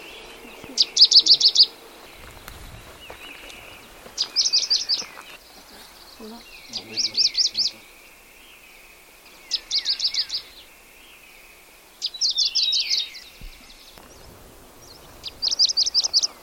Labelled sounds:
Tickell's Leaf Warbler (Phylloscopus affinis)
- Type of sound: song
- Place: Jiuzhaigou, China
- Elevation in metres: 2300
- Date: 2015-05-29 08:00